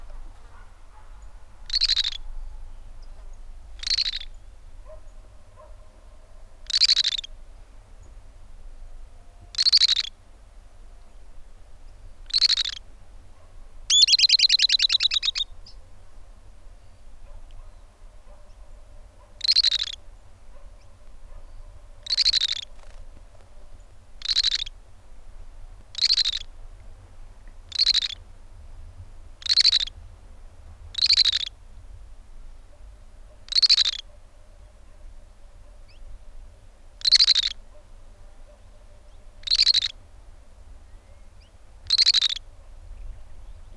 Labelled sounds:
Southern Beardless Tyrannulet (Camptostoma obsoletum)
- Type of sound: call, song
- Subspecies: cinerascens
- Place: Poções, State of Bahia, Brazil
- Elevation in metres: 900
- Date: 2023-07-08 11:00